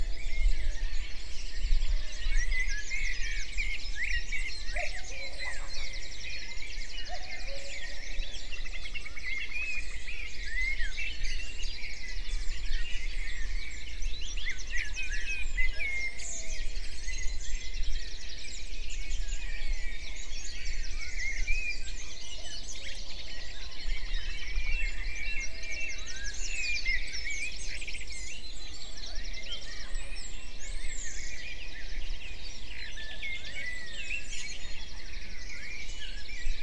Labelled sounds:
Common Cuckoo (Cuculus canorus)
- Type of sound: call, song
- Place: Bishops Wood, near Chipnall, Shropshire/Staffordshire, England, United Kingdom
- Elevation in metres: 140
- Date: 2021-05-03 05:00